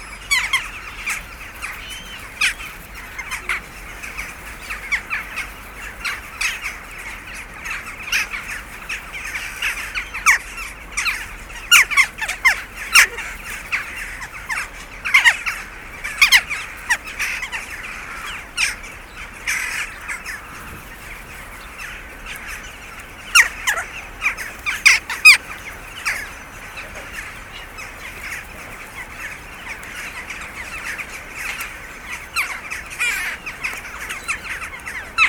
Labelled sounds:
Western Jackdaw (Coloeus monedula)
- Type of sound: call